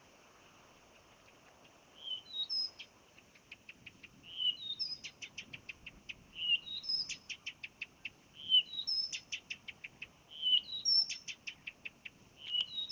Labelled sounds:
Blyth's Reed Warbler (Acrocephalus dumetorum)
- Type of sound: song
- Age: adult
- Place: Billdal (near Gothenburg), Gothenburg Municipality, Västra Götalands län, Sweden
- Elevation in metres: 2
- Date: 2022-06-12 06:30
- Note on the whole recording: The recording is unmodified. Song performed in low bushes and reed